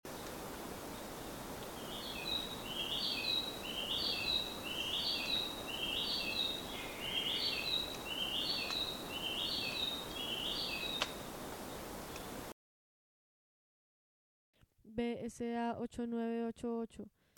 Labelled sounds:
Grey-breasted Wood Wren (Henicorhina leucophrys)
- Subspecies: leucophrys
- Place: Vereda Carrizal, Sisavita, Colombia
- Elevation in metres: 2380
- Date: 2002-03-28